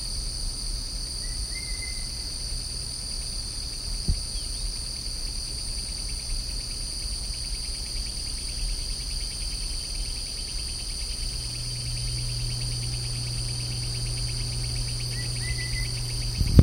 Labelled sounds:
Rufous-capped Babbler (Cyanoderma ruficeps)
- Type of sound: song